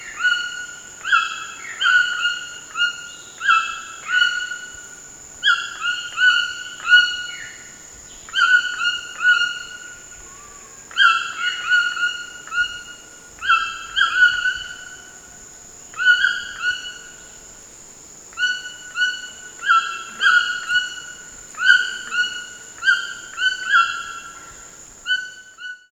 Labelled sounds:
White-throated Toucan (Ramphastos tucanus)
- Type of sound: call